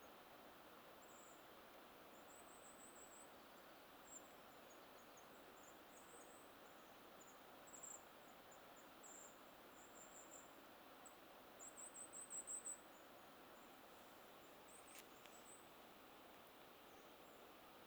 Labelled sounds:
Goldcrest (Regulus regulus)
- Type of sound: call